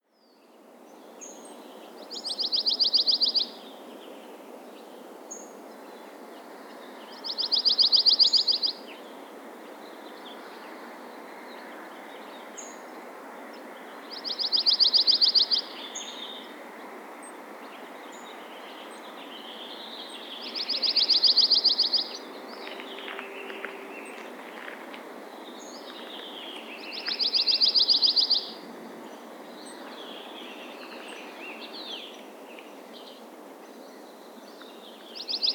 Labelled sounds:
Dark-eyed Junco (Junco hyemalis)
- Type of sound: song
- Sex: male
- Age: adult
- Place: Morro Coast Audubon Society Sweet Springs Nature Preserve (near Baywood-Los Osos), San Luis Obispo County, California, United States
- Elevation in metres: 0
- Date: 2022-04-20 18:54
- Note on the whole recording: This DEJU x WCSP hybrid was forageing with a DEJU female. ______I noted a DEJU in the background, with a song similar in structure, but sounds distinct from the DEJU x WCSP hybrid (first loud song is the hybrid, the second is a DEJU): 2:07.0 . Does this represent an attempt at learning a song, but not getting it quite right? (Merlin can ID the other local DEJU songs, but does not ID this hybrid's song). ______And, again, the volume increases with each successive song by “choice” with him facing me the whole time at 3:11.0 .———- Note: 36 sec removed at first fade out, and 1 min 19 sec removed at second fade out. (iXY Röde cardioid stereo mic, iphone 5s, Voice Record Pro app)